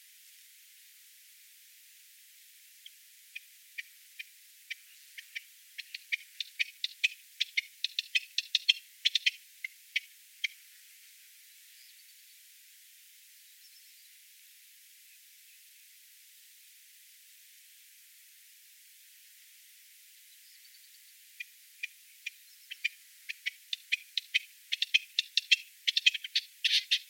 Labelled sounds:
Rock Partridge (Alectoris graeca)
- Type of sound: song